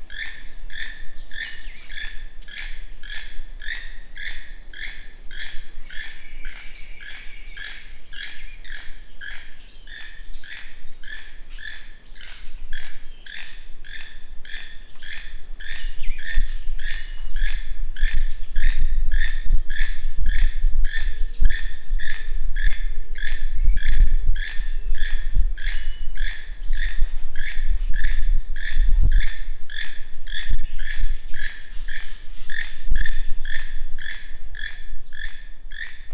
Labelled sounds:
Keel-billed Toucan (Ramphastos sulfuratus)
- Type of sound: song